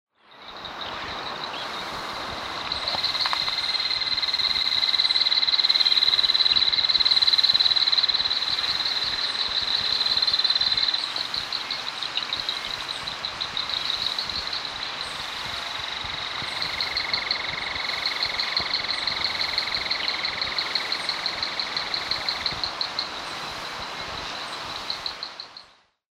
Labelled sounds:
Trilling Tapaculo (Scytalopus parvirostris)
- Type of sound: song
- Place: Coroico road, La Paz, Bolivia
- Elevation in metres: 1200
- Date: 1994-12-28 07:00